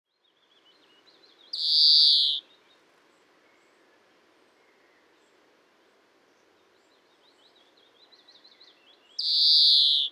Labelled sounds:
European Greenfinch (Chloris chloris)
- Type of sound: song
- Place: Källedalen, Fröstorp, Tibro, Västergötland, Sweden
- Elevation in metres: 140
- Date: 2016-06-09 11:52